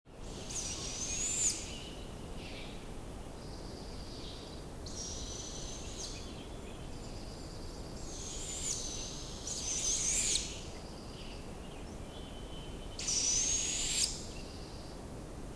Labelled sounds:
Barred Owl (Strix varia)
- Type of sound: begging call
- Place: Skamania County, Washington, United States
- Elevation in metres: 1000
- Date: 2017-06-29 04:39
- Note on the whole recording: A couple juvenile Barred Owls begging for food. A short excerpt from a very long soundscape across the dawn on June 29, 2017, on the Western slope of Mt Adams. No modifications other than slight filtering and volume boost added for intelligibility. Geophony includes tall Douglas Fir and Grand Fir trees